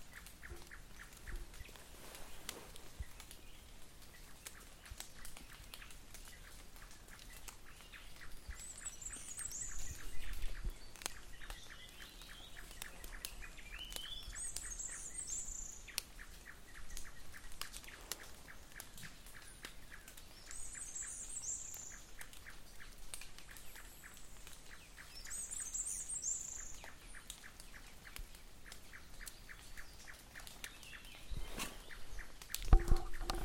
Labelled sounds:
Blackish Tapaculo (Scytalopus latrans)
- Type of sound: song